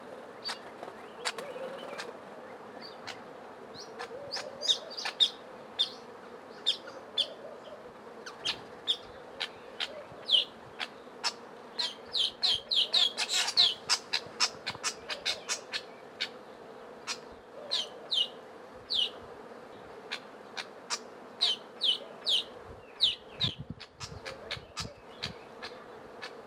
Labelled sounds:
Cape Weaver (Ploceus capensis)
- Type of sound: song
- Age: adult
- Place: Grahamstown, Western District, Eastern Cape, South Africa
- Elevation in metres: 600
- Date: 2020-06-10 09:00
- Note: Bird heard calling from a thick bush in a suburban garden in winter